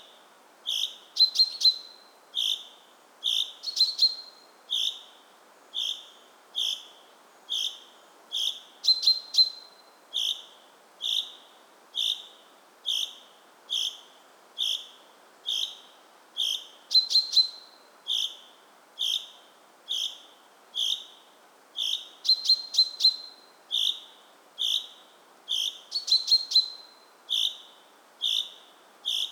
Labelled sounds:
Common Chaffinch (Fringilla coelebs)